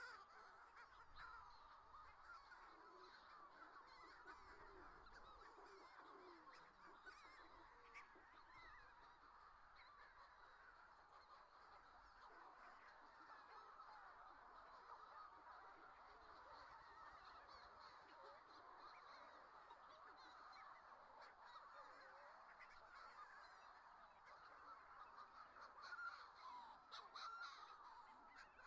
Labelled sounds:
Manx Shearwater (Puffinus puffinus)